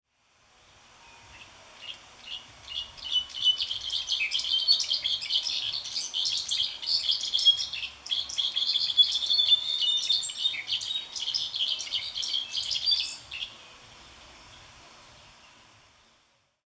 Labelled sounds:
Brown-backed Solitaire (Myadestes occidentalis)
- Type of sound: song
- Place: Parque El Boqueron, El Salvador
- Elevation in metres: 1800
- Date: 2016-03-11 04:00